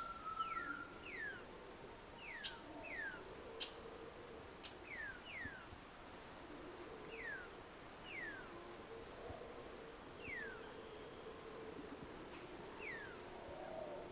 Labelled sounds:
Undulated Tinamou (Crypturellus undulatus)
- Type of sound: song